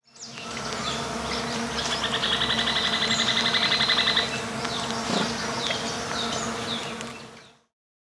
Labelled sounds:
Darjeeling Woodpecker (Dendrocopos darjellensis)
- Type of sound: song
- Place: Shivapuri National Park, Kathmandu, Bagmati Province, Nepal
- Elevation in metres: 2400
- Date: 2023-03-14 09:00